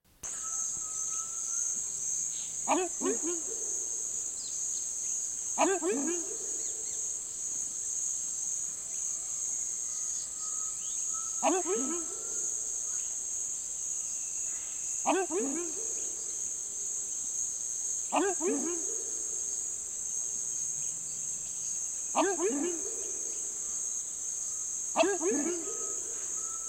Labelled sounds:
Horned Screamer (Anhima cornuta)
- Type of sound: song
- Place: Centro de Investigaciones Ecológicas La Macarena. Río Duda, Macarena, Meta, Colombia
- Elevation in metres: 500
- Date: 1993-03-02